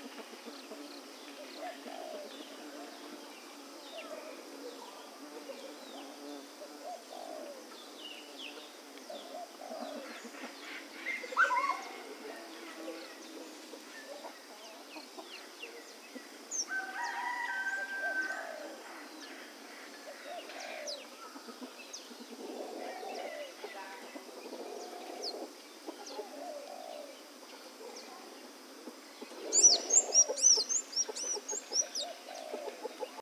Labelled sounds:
Apricot-breasted Sunbird (Cinnyris buettikoferi)